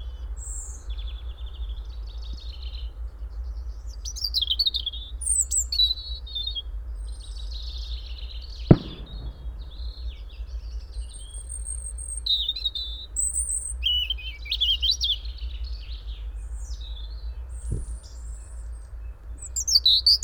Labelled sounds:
European Robin (Erithacus rubecula)
- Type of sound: song